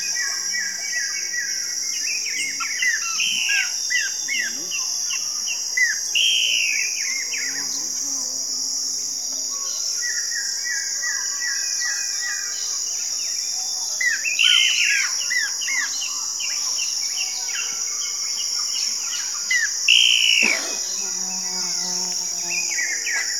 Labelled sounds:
Riparian Antbird (Cercomacroides fuscicauda)